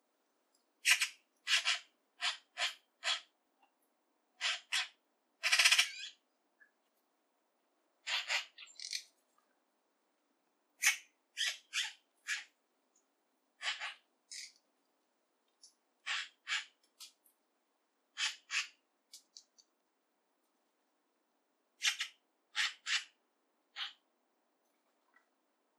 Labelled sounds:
Eurasian Magpie (Pica pica)
- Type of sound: call
- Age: adult
- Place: Landkreis Dahme-Spreewald (near Heidesee), Brandenburg, Germany
- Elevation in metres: 40
- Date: 2023-09-11 13:22